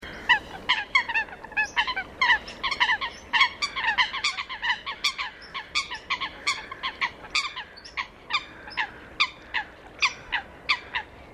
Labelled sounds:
Eurasian Coot (Fulica atra)
- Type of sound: call
- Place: Sirmione, Provincia di Brescia, Lombardia, Italy
- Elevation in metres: 60
- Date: 2016-01-24 11:00